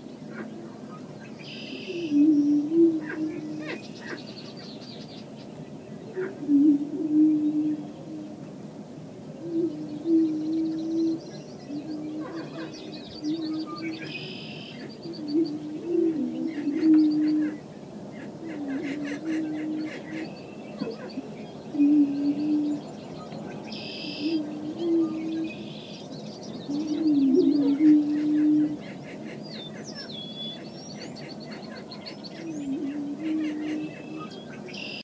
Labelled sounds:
Greater Prairie Chicken (Tympanuchus cupido)
- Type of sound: song